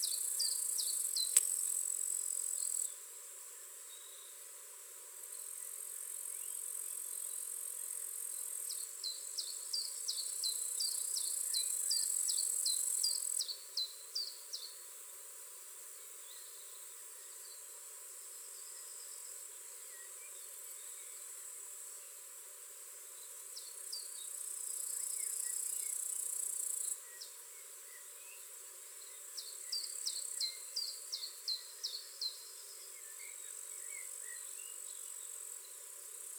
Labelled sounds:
Common Chiffchaff (Phylloscopus collybita)